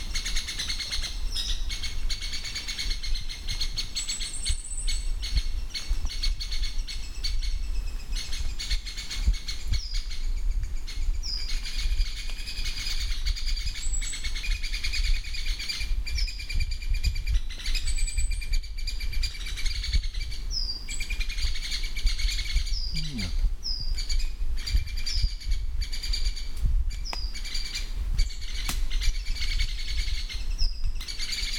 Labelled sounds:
Lesser Spotted Woodpecker (Dryobates minor)
- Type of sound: alarm call, begging call
- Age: juvenile
- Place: Lazovskiy rayon, Primorskiy kray, Russian Federation
- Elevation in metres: 20
- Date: 2012-05-05 15:00